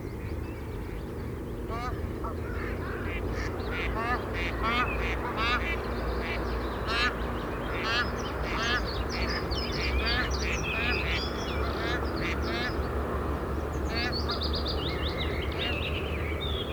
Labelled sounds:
Bar-headed Goose (Anser indicus)
- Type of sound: call, flight call
- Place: Houghton Regis, Central Bedfordshire, England, United Kingdom
- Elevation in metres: 120
- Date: 1995-05-04
- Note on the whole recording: Bar-headed goose call ... not filtered ... parabolic ... background noise ... the bird roamed the county often associating with a pair of canada geese ... just for the history ... this was once an SSI ... site of scientific interest ... which really meant nothing in the way of protection or funding ... it was one of the few places in the the south east where water stood on chalk ... sadly no more ... recorded from cassette to reel to reel to SDHC ... recorded early morning